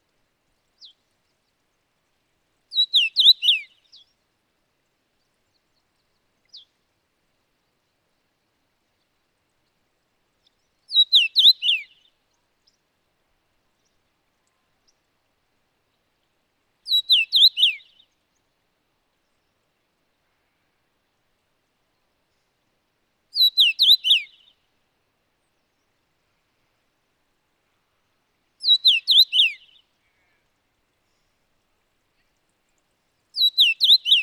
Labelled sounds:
Common Rosefinch (Carpodacus erythrinus)